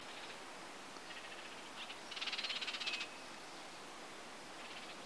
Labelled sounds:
Baltimore Oriole (Icterus galbula)
- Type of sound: call
- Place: Burrillville, Providence County, Rhode Island, United States
- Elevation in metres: 160
- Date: 2014-06-30 15:00
- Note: Canon EOS Rebel T3i built-in mic. Habitat: Successional habitat, recently logged land. Undergrowth including Blackberry, Witch-hazel, and various heath plants. Sparse tall trees. Behavior: A few of them chatter calling back and forth to one another; I'm thinking they were either being territorial with their calls, or maybe calling for food for nestlings, or maybe just alarmed by my presence. Conditions: Sunny, 80 degrees F, strong wind which was filtered out of recording